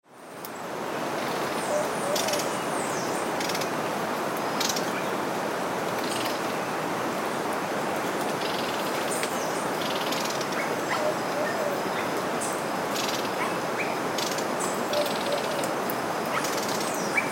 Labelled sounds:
White-breasted Wood Wren (Henicorhina leucosticta)
- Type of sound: trill
- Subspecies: hauxwelli
- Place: Copalinga Lodge, Zamora, Zamora Chinchipe, Ecuador
- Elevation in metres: 950
- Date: 2014-04-26 08:30